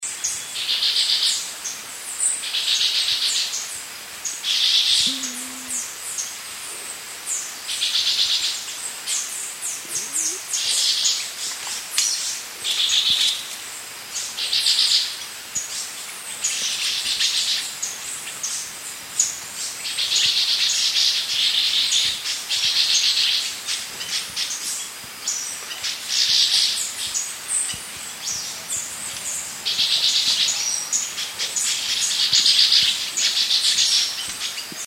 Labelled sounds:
Chestnut-bellied Euphonia (Euphonia pectoralis)
- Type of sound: song
- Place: Ubatuba, SP. Sertão das Cotias, Brazil
- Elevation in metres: 120
- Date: 1997-06-22 09:26
- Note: Humid forest on the lower slopes of the Serra do Mar - with mixed understory flock